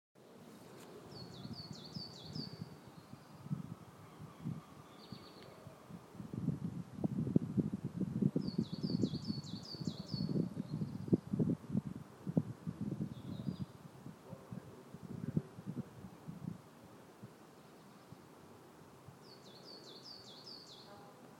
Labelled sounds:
Coal Tit (Periparus ater)
- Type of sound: song
- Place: Paranhos (near Porto), Porto District, Porto, Portugal
- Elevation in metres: 120
- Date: 2021-04-02 16:14
- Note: No filtering. City garden habitat. Bird somewhere on the trees